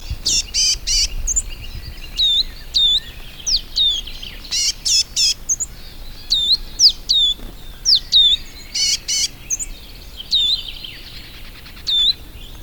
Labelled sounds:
Coal Tit (Periparus ater)
- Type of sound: call
- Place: Akseki NP, Antalya Province, Turkey
- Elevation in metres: 700
- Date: 2015-06-05 07:00